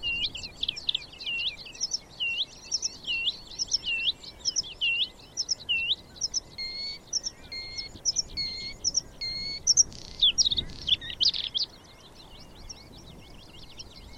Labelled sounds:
Bluethroat (Luscinia svecica)
- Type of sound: song